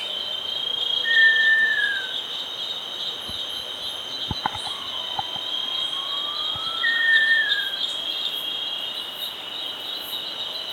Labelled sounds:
Javan Frogmouth (Batrachostomus javensis)
- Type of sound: song